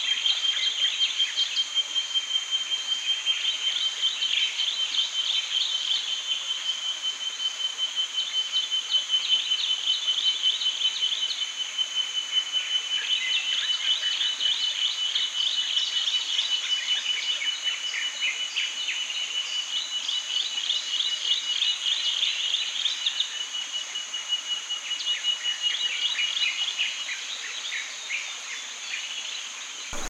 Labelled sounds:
Olive-green Camaroptera (Camaroptera chloronota)
- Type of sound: song